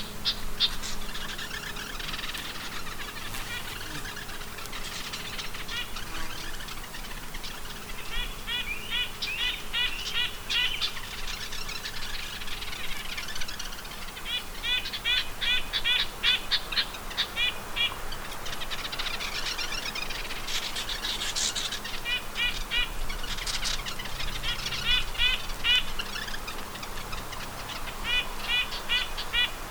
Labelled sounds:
Red-breasted Nuthatch (Sitta canadensis)
- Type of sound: call